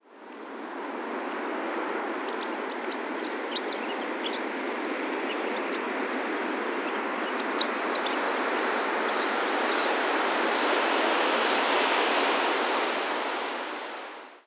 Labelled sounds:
Sanderling (Calidris alba)
- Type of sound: call
- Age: adult
- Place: Morro Bay, San Luis Obispo County, California, United States
- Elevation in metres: 10
- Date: 2020-10-10 16:01
- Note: Sandy beach. Birds running along the foam edge, calls given when taking flight. (Sennheiser ME62 omni mic, 24 inch Roché parabola, Marantz PMD 661)